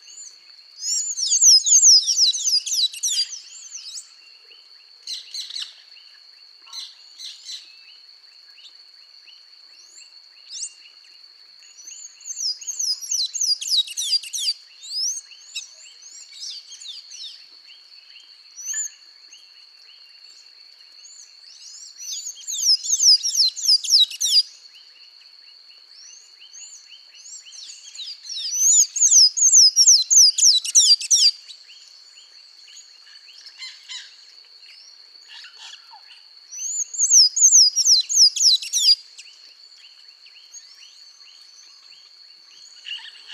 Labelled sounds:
Sayaca Tanager (Thraupis sayaca)